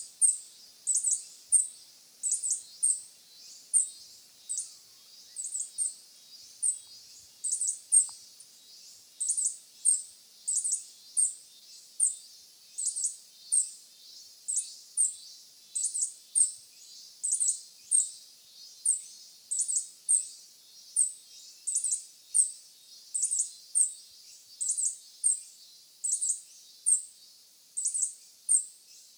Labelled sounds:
Great-billed Hermit (Phaethornis malaris)
- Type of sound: song